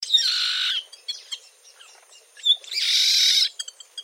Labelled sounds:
Yellow-hooded Blackbird (Chrysomus icterocephalus)
- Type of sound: song
- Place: R’o Yanayacu area near Muyuna lodge, Loreto, Peru
- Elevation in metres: 90
- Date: 2015-05-27 08:00